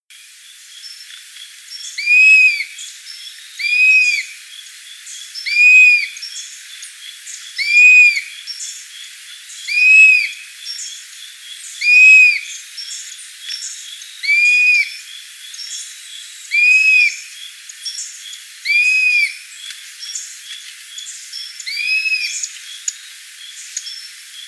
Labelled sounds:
Dusky-capped Flycatcher (Myiarchus tuberculifer)
- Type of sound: song
- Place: Parque Regional Barbas-Bremen, Filandia, Quindio, Colombia
- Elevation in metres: 1800
- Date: 2007-04-05 09:00